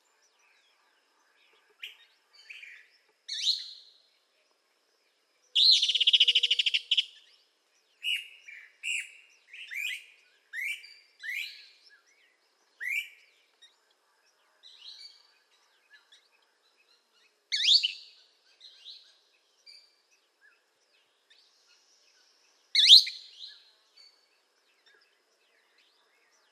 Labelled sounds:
Thick-billed Kingbird (Tyrannus crassirostris)
- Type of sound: call